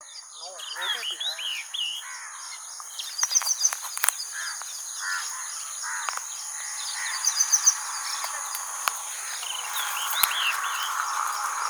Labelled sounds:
Yellow-eyed Babbler (Chrysomma sinense)
- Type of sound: song
- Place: Bhandup Pumping Stn., Mumbai Suburban, Maharashtra, India
- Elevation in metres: 0
- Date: 2020-09-26 08:30